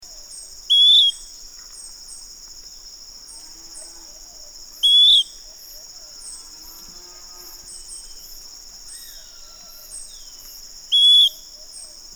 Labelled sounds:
Western Wood Pewee (Contopus sordidulus)
- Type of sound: call
- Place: Wildsumaco, 5km NW Guagua Sumaco, Napo, Ecuador
- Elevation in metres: 1300
- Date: 2011-01-27 17:00